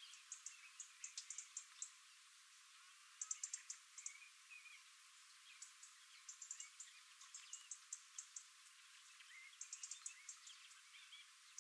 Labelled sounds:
European Robin (Erithacus rubecula)
- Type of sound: call